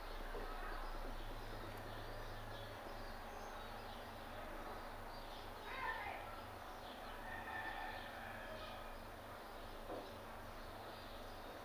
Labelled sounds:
Barn Swallow (Hirundo rustica)
- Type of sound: begging call